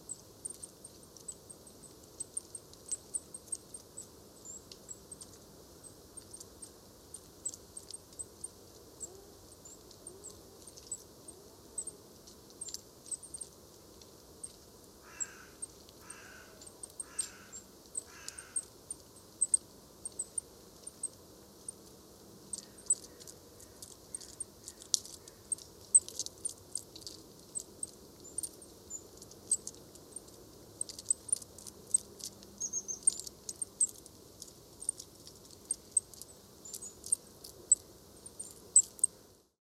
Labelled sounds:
Goldcrest (Regulus regulus)
- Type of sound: call